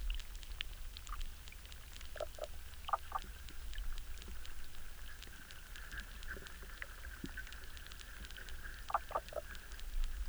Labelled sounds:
Common Spadefoot (Pelobates fuscus)
- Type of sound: advertisement call